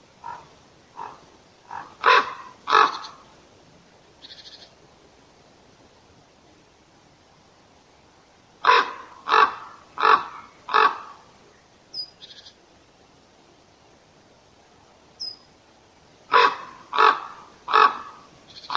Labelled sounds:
Northern Raven (Corvus corax)
- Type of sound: call